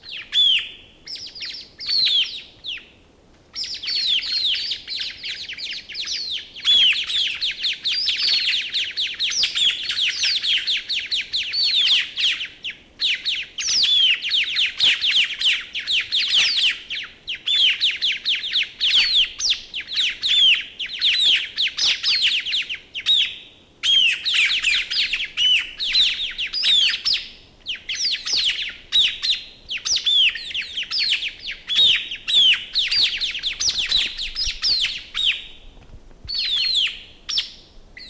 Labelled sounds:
White-capped Tanager (Sericossypha albocristata)
- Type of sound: song